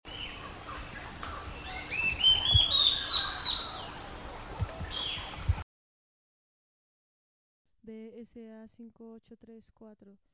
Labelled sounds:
Olivaceous Woodcreeper (Sittasomus griseicapillus)
- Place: PNN Chiribiquete, cunaré- Amú, Colombia
- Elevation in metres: 350
- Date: 2001-01-02